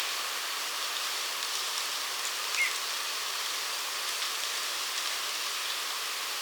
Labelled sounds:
Little Bittern (Ixobrychus minutus)
- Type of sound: nocturnal flight call
- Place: Premià de Mar, Spain
- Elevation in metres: 0
- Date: 2021-05-13 23:30